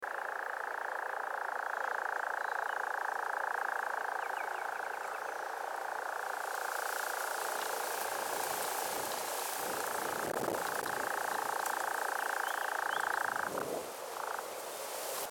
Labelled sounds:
Rufous-cheeked Nightjar (Caprimulgus rufigena)
- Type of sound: song
- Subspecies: rufigena
- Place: Faan Meintjes Nature Reserve (near Klerksdorp), Southern DC, North West, South Africa
- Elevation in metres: 1400
- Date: 2019-10-27 18:39